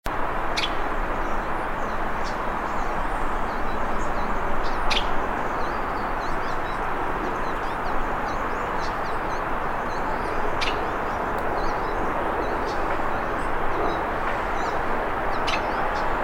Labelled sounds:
Western Tanager (Piranga ludoviciana)
- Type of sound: call, flight call
- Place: Swan Lake, Victoria, Vancouver Island, BC, Canada
- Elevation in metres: 2
- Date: 2012-08-29 07:36